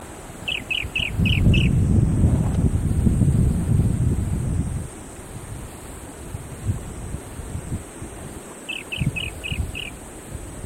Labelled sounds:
Rainbow Bee-eater (Merops ornatus)
- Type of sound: song
- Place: East Levee, Freeport, Papua, Indonesia
- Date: 2002-04-08 17:25